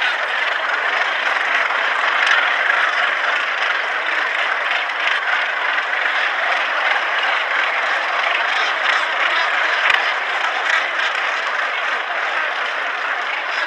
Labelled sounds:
Northern Gannet (Morus bassanus)
- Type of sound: call